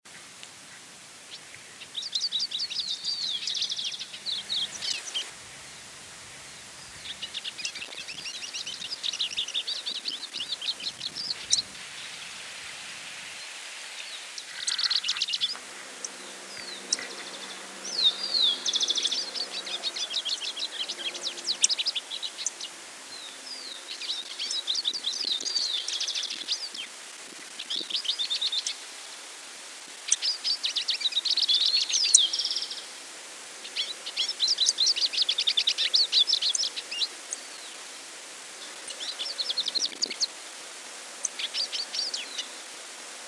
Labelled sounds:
Hooded Siskin (Spinus magellanicus)
- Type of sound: song
- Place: Bombeo, Cochabamba, Bolivia
- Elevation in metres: 3750
- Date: 2021-02-24 17:54